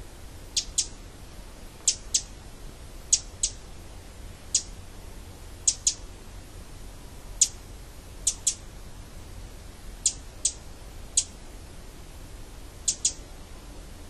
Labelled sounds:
Pacific Wren (Troglodytes pacificus)
- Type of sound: call